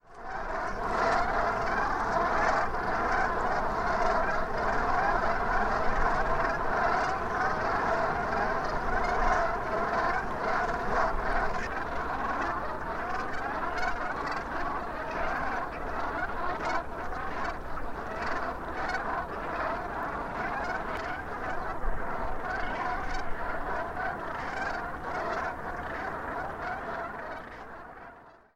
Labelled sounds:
Brant Goose (Branta bernicla)
- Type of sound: call
- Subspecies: hrota
- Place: Ards (near Newtownards), Ards, Northern Ireland, United Kingdom
- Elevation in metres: 20
- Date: 2014-11-16 10:30
- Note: Calls from well over 1,000 Pale-bellied Brent Geese feeding along mudflats being uncovered by a receding tide